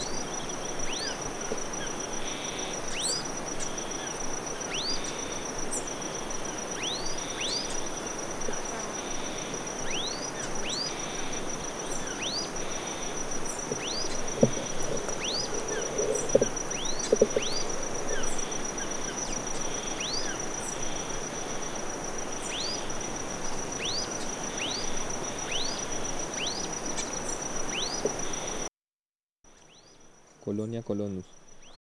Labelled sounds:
Long-tailed Tyrant (Colonia colonus)
- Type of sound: call